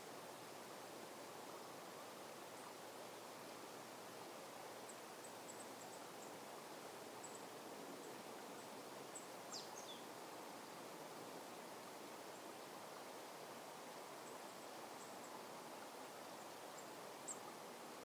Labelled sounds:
Marsh Tit (Poecile palustris)
- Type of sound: call